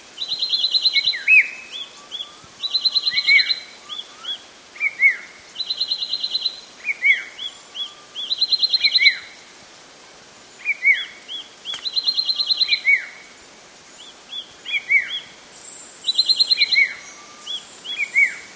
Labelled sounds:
Black-headed Shrike-babbler (Pteruthius rufiventer)
- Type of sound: song